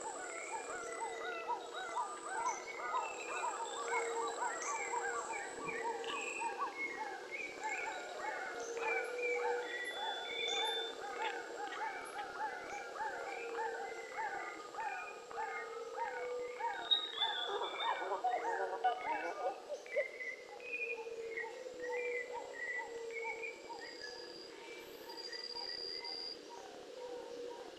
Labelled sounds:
Black-tailed Trogon (Trogon melanurus)
- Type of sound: song